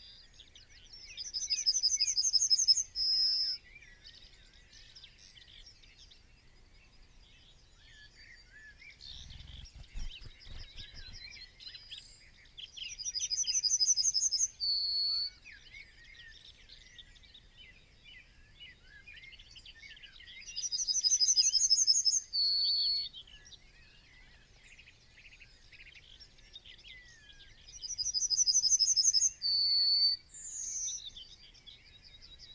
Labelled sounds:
Yellowhammer (Emberiza citrinella)